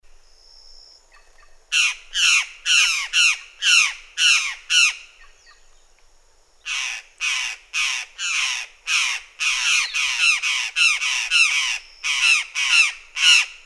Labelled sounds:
Curl-crested Jay (Cyanocorax cristatellus)
- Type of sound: canto
- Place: Área 2 - Consultoria Terracal, Guadalupe-PI, Piauí, Brazil
- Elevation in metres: 155
- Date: 2015-03-13 06:25
- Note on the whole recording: remarks:4 Indivíduos; perch-height:12m; habitat:Cerrado/Caatinga; recorder:Sony PCM-M10; microphone:Sennheiser ME-066; volume setting:5.; weather:Ensolarado